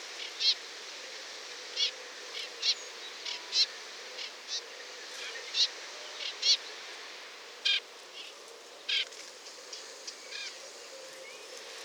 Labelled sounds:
Eurasian Reed Warbler (Acrocephalus scirpaceus)
- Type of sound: begging call
- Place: Gif-sur-Yvette, Essonne, Île-de-France, France
- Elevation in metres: 70
- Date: 2020-07-26 06:00